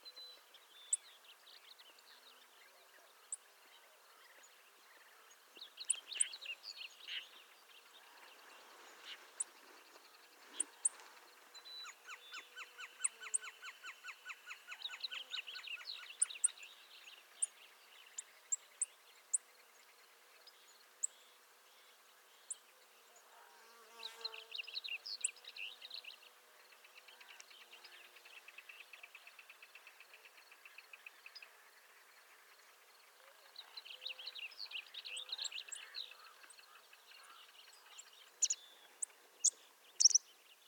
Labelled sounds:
Botteri's Sparrow (Peucaea botterii)